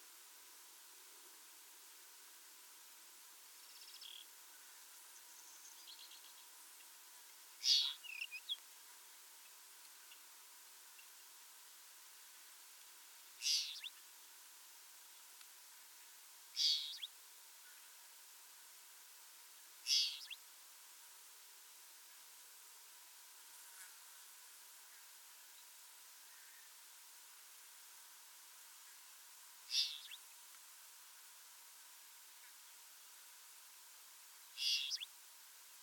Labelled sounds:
Northern Wheatear (Oenanthe oenanthe)